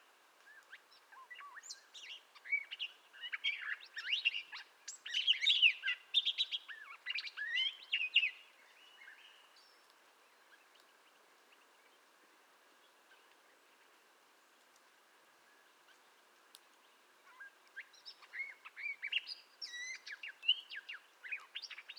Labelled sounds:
Curve-billed Thrasher (Toxostoma curvirostre)